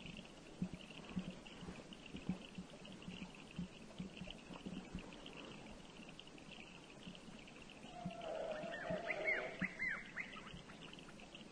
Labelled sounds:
Jameson's Snipe (Gallinago jamesoni)
- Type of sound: calls? display?